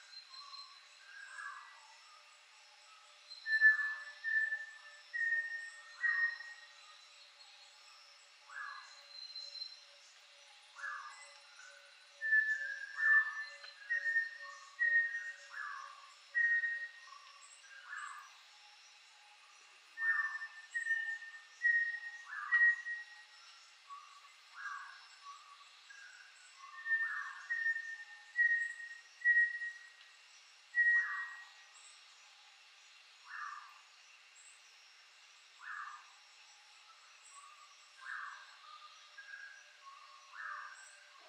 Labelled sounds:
Bartlett's Tinamou (Crypturellus bartletti)
- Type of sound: song